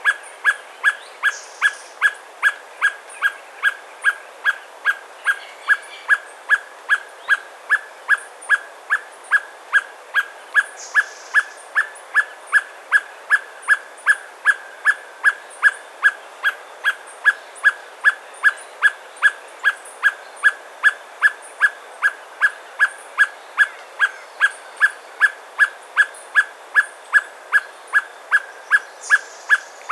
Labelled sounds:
Blackish Tapaculo (Scytalopus latrans)